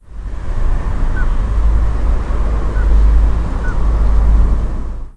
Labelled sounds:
Common Scoter (Melanitta nigra)
- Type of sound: call, flight call, nocturnal flight call
- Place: Great Britain (near Biggleswade), Central Bedfordshire, England, United Kingdom
- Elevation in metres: 30
- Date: 2019-03-29 00:09